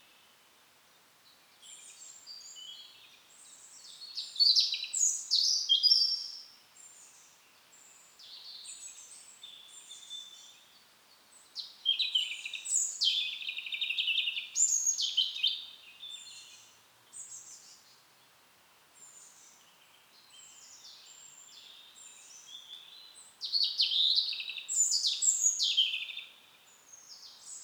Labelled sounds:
European Robin (Erithacus rubecula)
- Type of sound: song